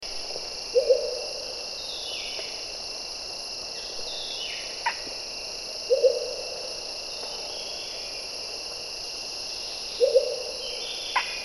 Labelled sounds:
Black-faced Coucal (Centropus melanops)
- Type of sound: song
- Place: Rajah Sikatuna NP, Bohol, Philippines
- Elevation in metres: 380
- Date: 2001-02-06 15:44